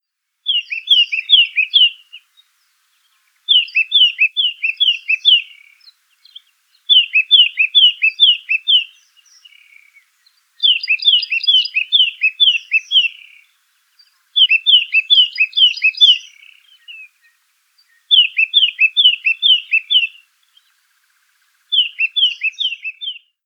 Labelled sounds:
White-browed Scrub Robin (Cercotrichas leucophrys)
- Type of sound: call
- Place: Klerksdorp, Southern DC, North West, South Africa
- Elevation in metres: 1400
- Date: 2019-10-20 07:30
- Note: Final call made it clear the querolous call was a White-browed Scrub-robin